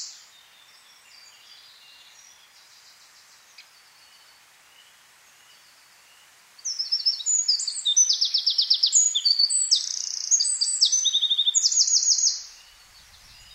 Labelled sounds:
Eurasian Wren (Troglodytes troglodytes)
- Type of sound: song